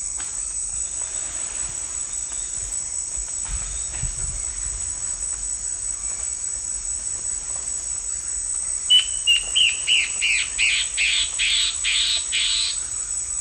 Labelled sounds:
Peruvian Warbling Antbird (Hypocnemis peruviana)
- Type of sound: song